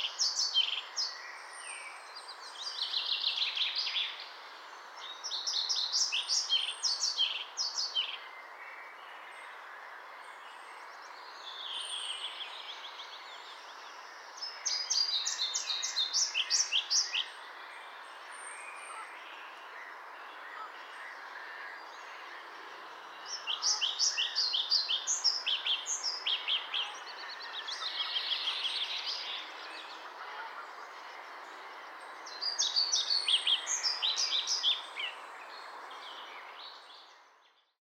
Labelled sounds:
European Pied Flycatcher (Ficedula hypoleuca)
- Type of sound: song